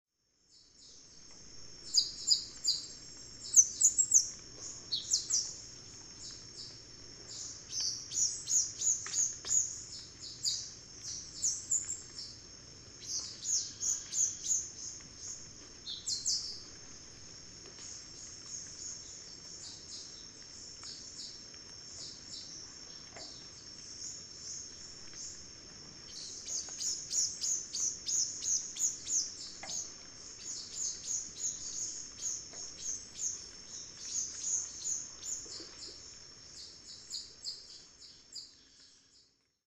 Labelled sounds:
Sulphur-breasted Myzomela (Myzomela jugularis)
- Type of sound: call, song
- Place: Caqalai Island, Fiji
- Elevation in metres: 2
- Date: 2012-06-08 06:08
- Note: Birds singing in palm trees. Recording equipment: Telinga Pro 7 stereo dat mic, sound devices 702